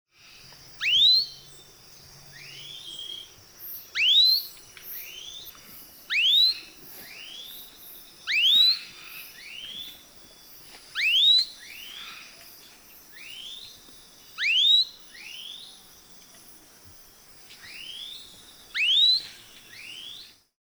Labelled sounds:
Long-tailed Tyrant (Colonia colonus)
- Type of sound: call
- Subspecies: fuscicapillus
- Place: Wildsumaco, 5km NW Guagua Sumaco, Napo, Ecuador
- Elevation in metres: 1450
- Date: 2011-02-10 8:20
- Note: In secondary forest